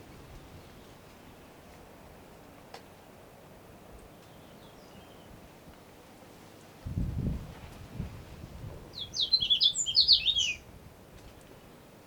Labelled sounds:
Mangrove Warbler (Setophaga petechia)
- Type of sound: song